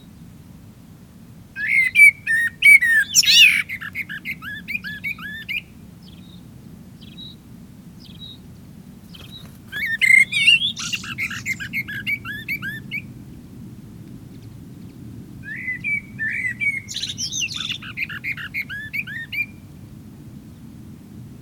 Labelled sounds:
Common Blackbird (Turdus merula)
- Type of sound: song